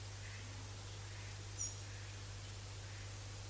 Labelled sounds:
Spotted Flycatcher (Muscicapa striata)
- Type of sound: nocturnal flight call
- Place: Pléhédel, Côtes-d'Armor, Bretagne, France
- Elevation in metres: 90
- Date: 2021-05-11 00:00